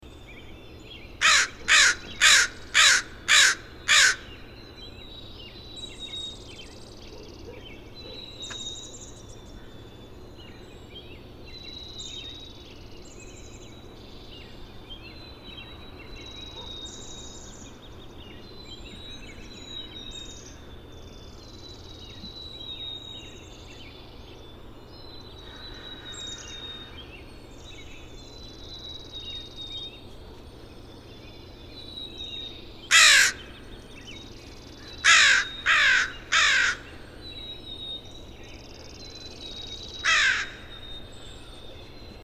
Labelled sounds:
American Crow (Corvus brachyrhynchos)
- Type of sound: call
- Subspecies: hesperis
- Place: Brier, Snohomish Co., Washington, United States
- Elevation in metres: 100
- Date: 2011-04-22 07:10
- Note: natural vocalization, from a pair of birds. Crows in the Puget Sound area are probably impossible to identify with certainty, but note the distinctly higher pitch of the calls of both birds in this cut compared to the cuts from the San Juan Islands (XC76433 and XC76434)